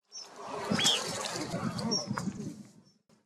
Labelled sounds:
Grey-cheeked Thrush (Catharus minimus)
- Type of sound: call
- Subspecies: aliciae
- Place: Den Haag, Den Haag, Zuid-Holland, Netherlands
- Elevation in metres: 0
- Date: 2018-11-20 10:00
- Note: Calls of a vagrant (1st record for the Netherlands) moments after its release after it was taken into care for two weeks. Subspecies aliciae confirmed by mtDNA analysis. Originally recorded on video